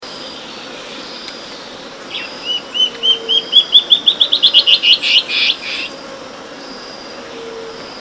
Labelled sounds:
Band-tailed Antbird (Hypocnemoides maculicauda)
- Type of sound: song
- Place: Dekma, Santa Cruz, Bolivia
- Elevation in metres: 220
- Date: 2017-09-07 10:00